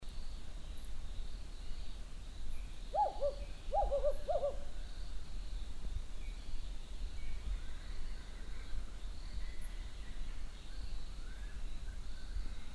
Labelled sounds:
African Wood Owl (Strix woodfordii)
- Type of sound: song
- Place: Mpala Safari Lodge, South Africa
- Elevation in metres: 360
- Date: 2018-11-12 05:24